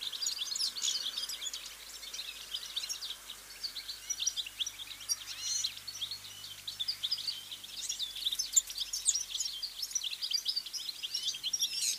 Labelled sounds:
European Goldfinch (Carduelis carduelis)